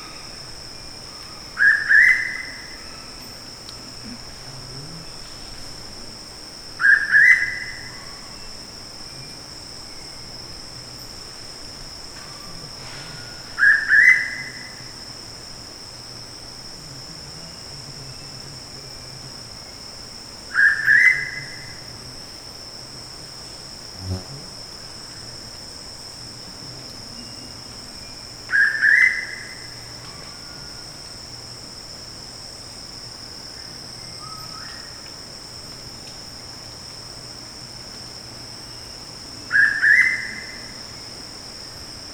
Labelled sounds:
Hooded Pitta (Pitta sordida)
- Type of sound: song